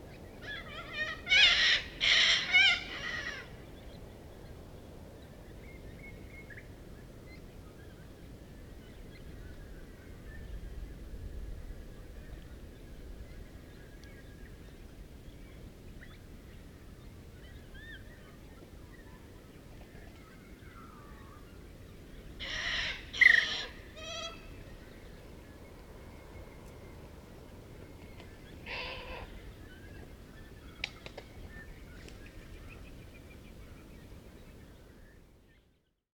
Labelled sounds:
Little Corella (Cacatua sanguinea)
- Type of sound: call